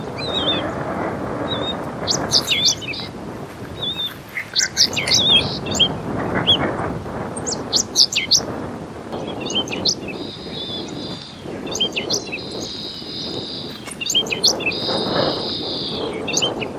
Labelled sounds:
Correndera Pipit (Anthus correndera)
- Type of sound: flight call, song
- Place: Mostardas, Rio Grande do Sul, Brazil
- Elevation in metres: 10
- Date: 2021-11-09 16:01